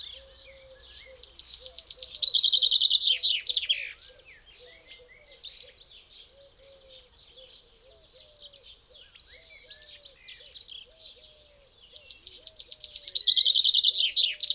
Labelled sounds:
Common Chaffinch (Fringilla coelebs)
- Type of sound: song
- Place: Ryedale District (near Helperthorpe), North Yorkshire, England, United Kingdom
- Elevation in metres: 80
- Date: 2017-04-22 05:45